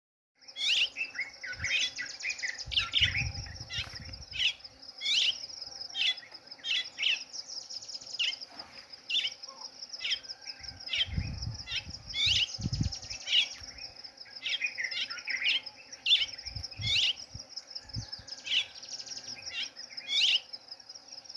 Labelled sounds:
Violet-backed Starling (Cinnyricinclus leucogaster)
- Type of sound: dawn song, song
- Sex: male
- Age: adult
- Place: kikatiti, Meru, Arusha Region, Tanzania
- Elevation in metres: 1100
- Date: 2020-11-27 06:00
- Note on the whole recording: every morning in my house they just come and perching (shadow box) in my window so this call was few meter from window there is a small tree